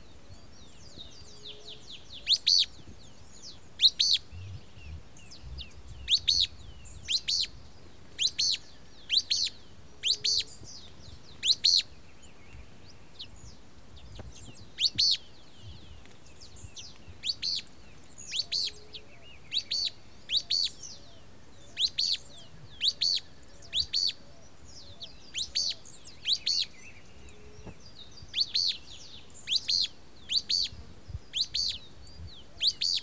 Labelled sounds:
Pale-breasted Spinetail (Synallaxis albescens)
- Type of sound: song